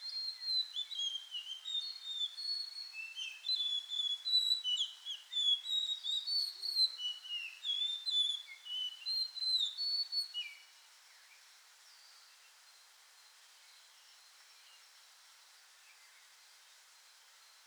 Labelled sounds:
Blue Whistling Thrush (Myophonus caeruleus)
- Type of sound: song